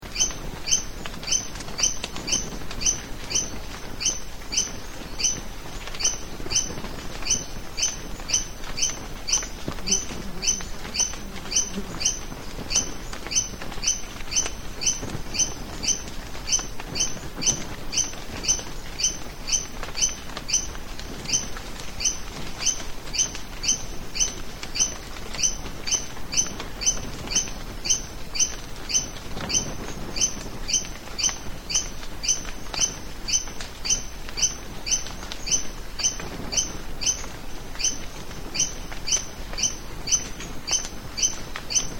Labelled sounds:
Great-billed Hermit (Phaethornis malaris)
- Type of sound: song
- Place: Bolivia Old rd Cochabamba - V. Tunari, Camp 5; Carrasco NP, Cochabamba, Bolivia
- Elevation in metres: 700
- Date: 1996-09-05 9:50